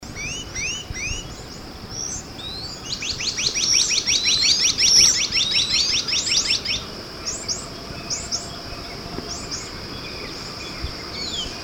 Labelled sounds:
Hooded Mountain Tanager (Buthraupis montana)
- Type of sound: loudsong
- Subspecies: cucullata
- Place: Carchi: Cerro Mongus, Ecuador
- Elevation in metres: 3350
- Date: 1992-03-15 06:09